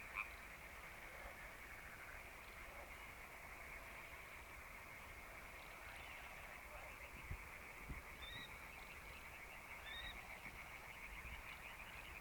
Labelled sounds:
Baillon's Crake (Zapornia pusilla)
- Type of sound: song